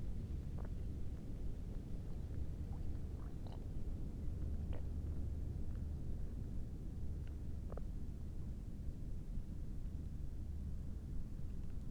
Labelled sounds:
Common Frog (Rana temporaria)
- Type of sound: advertisement call